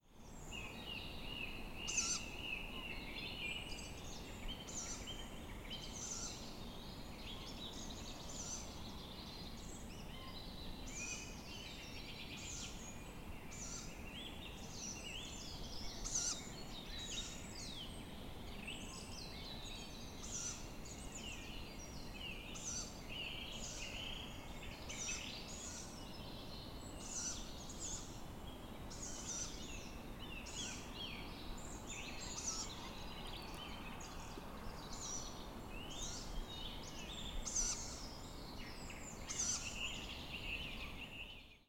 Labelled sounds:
Tawny Owl (Strix aluco)
- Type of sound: begging call
- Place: Västersundom, Helsinki, Uusimaa, Finland
- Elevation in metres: 20
- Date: 2017-06-17 02:30